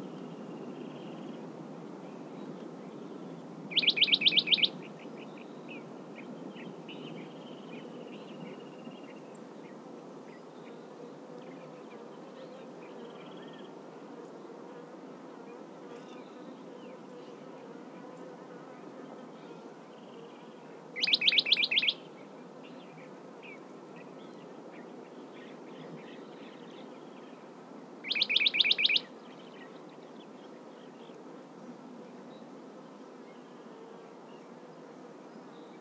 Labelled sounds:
Oak Titmouse (Baeolophus inornatus)